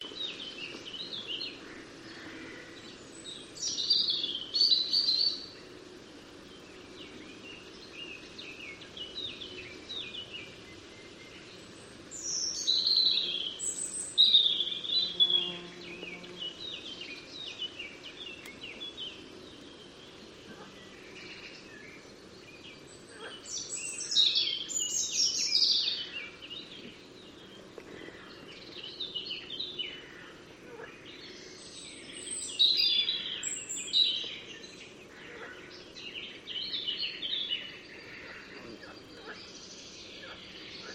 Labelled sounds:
European Robin (Erithacus rubecula)
- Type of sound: song
- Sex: male
- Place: Creys-Mépieu, Isère, Auvergne-Rhône-Alpes, France
- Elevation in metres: 220
- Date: 2018-06-09 09:00